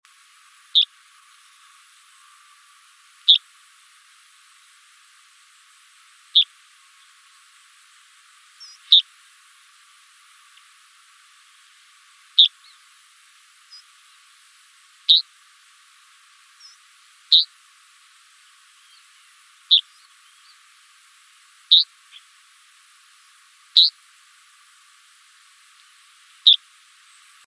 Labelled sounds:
Eastern Meadowlark (Sturnella magna)
- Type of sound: alarm call
- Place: Playón Rio Orteguaza - Vereda Canelos, Colombia
- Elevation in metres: 240
- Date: 2021-12-29 15:00